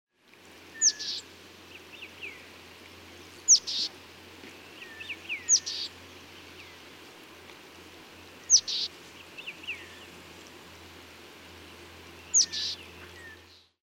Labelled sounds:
Sichuan Tit (Poecile weigoldicus)